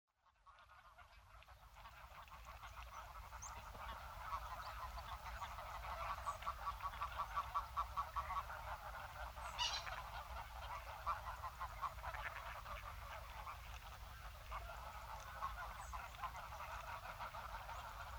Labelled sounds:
Greylag Goose (Anser anser)
- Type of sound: call, flight call
- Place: centro de visitantes José Antonio Valverde, aznalcázar, sevilla, andalucía, Spain
- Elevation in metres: 0
- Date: 2018-11-28
- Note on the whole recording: Gran bandada de gansos pastando y moviéndose en una pradera natural de vegetación marismeña. Se concentran allí porque el año es seco y la laguna artificial del centro de visitantes José Antonio Valverde es de los únicos puntos con agua donde estas aves pueden bañarse y beber adecuadamente